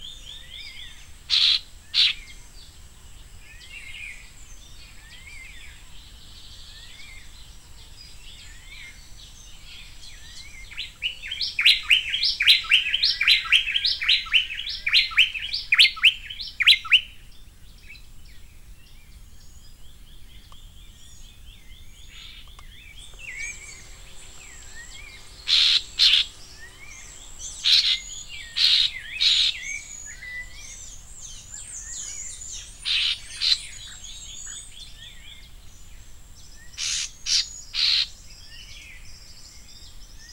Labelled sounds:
Buff-breasted Wren (Cantorchilus leucotis)
- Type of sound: call, song
- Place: Boca de Macareo, Delta Amac, Venezuela
- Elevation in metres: 20
- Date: 2003-08-04 08:30
- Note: ID certainty 100%. (Archiv. tape 175 side B track 45 seq. A)